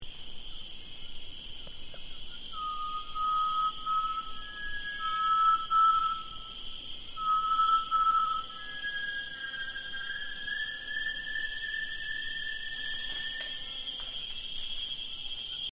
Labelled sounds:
Great Tinamou (Tinamus major)
- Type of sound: song
- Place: Cristalino Jungle Lodge, MT, Brazil
- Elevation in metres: 260
- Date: 2011-09-16 17:33
- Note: Brief song sample. Habitat is terra firme forest